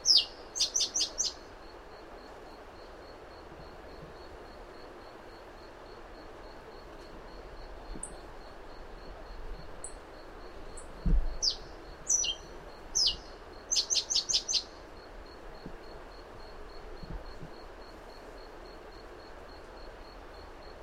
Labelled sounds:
Rusty-crowned Ground Sparrow (Melozone kieneri)